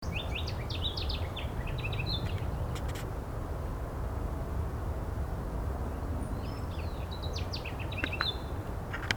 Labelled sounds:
House Wren (Troglodytes aedon)
- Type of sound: song
- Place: Bogota, Cundinamarca, Colombia
- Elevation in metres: 2600
- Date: 2014-01-05 14:00